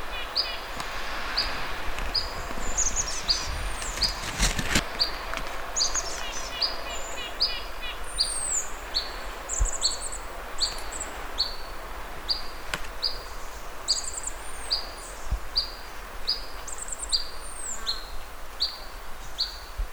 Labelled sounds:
Hammond's Flycatcher (Empidonax hammondii)
- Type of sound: call